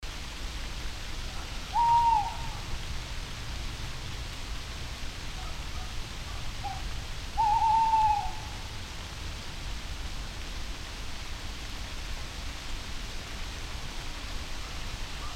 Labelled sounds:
Tawny Owl (Strix aluco)
- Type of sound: call
- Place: Ryedale District, (near Helperthorpe), North Yorkshire, England, United Kingdom
- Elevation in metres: 70
- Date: 2019-09-07 21:35